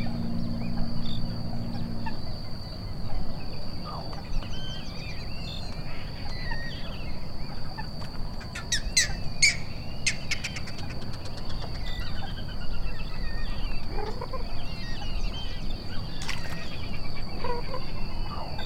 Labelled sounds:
West Indian Whistling Duck (Dendrocygna arborea)
- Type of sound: call